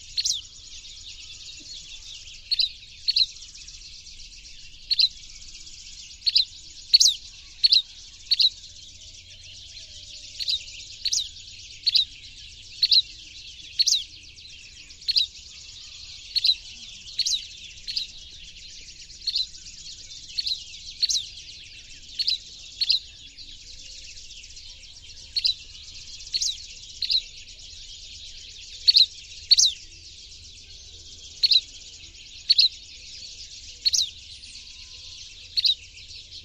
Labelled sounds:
Buff-breasted Flycatcher (Empidonax fulvifrons)
- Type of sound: song